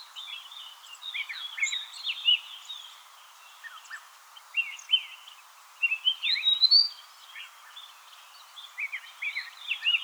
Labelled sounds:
Black-breasted Thrush (Turdus dissimilis)
- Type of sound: song